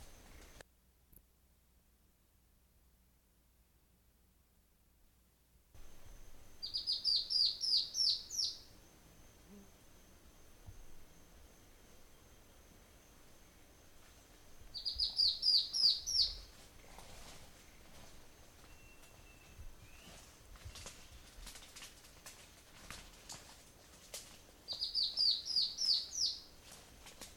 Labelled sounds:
Black-throated Antbird (Myrmophylax atrothorax)